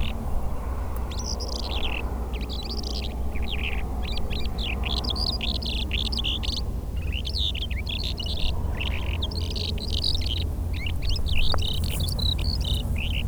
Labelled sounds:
Calandra Lark (Melanocorypha calandra)
- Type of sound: song